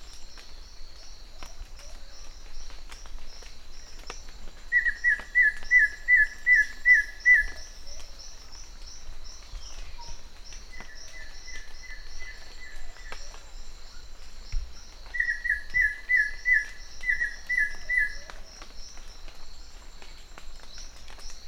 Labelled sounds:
Goeldi's Antbird (Percnostola goeldii)
- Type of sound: song